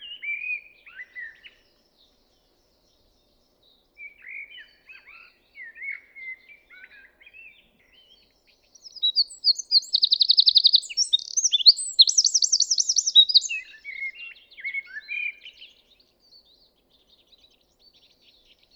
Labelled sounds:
Eurasian Wren (Troglodytes troglodytes)
- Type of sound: song